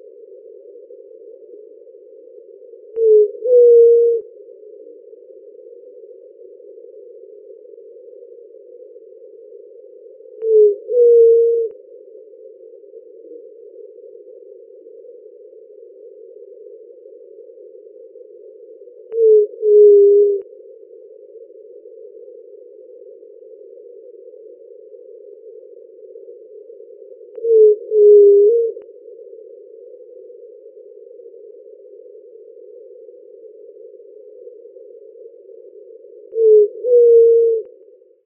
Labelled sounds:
White-tipped Dove (Leptotila verreauxi)
- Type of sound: song